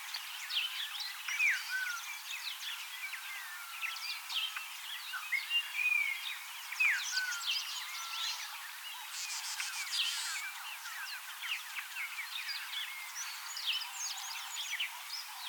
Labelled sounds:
Black-crowned Tchagra (Tchagra senegalus)
- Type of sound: song